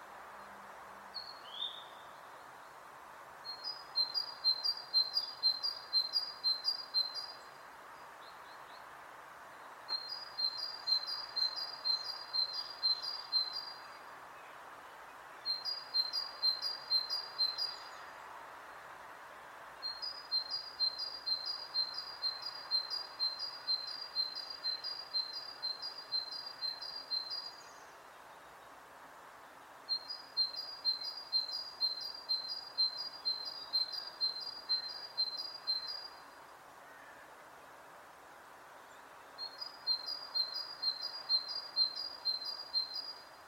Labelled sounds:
Great Tit (Parus major)
- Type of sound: song